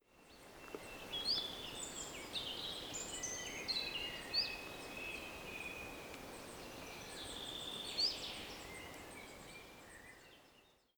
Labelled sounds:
Common Chiffchaff (Phylloscopus collybita)
- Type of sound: call, sweeoo call
- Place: Naturpark Stromberg-Heuchelberg, Baden-Württemberg, Germany
- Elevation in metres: 300
- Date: 2017-05-22 15:50